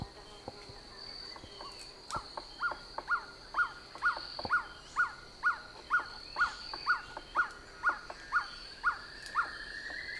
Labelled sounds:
Amazonian Trogon (Trogon ramonianus)
- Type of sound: song
- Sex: male
- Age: adult
- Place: Canaã dos Carajás, State of Pará, Brazil
- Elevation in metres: 650
- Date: 2019-09-23 06:58